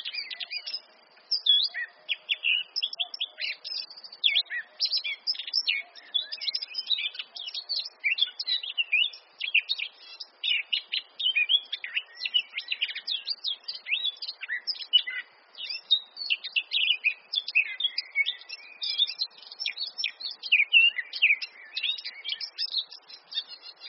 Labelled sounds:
Eurasian Blackcap (Sylvia atricapilla)
- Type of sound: song